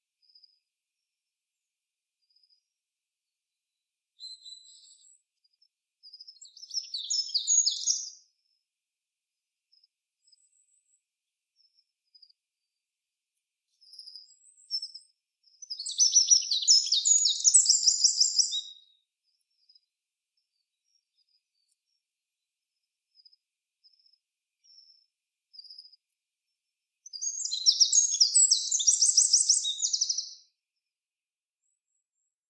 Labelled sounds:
Eurasian Wren (Troglodytes troglodytes)